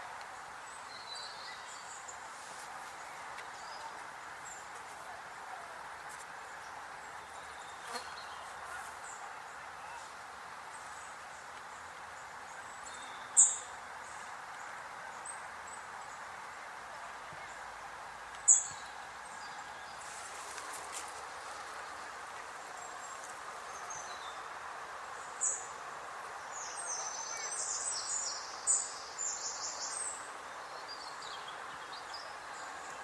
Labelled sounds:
European Robin (Erithacus rubecula)